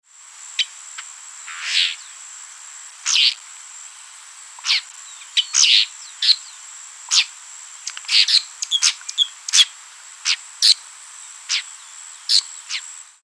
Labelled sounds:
Screaming Cowbird (Molothrus rufoaxillaris)
- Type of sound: song
- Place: Arrocera Da Silva, Itapua, Paraguay
- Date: 2001-10-05